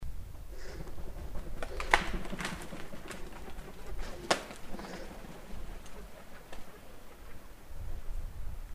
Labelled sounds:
Black Vulture (Coragyps atratus)
- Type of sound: Call
- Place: Refugio Neumeyer, Valle Challhuaco, Bariloche, Rio Negro, Argentina
- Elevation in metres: 1300
- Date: 2012-03-24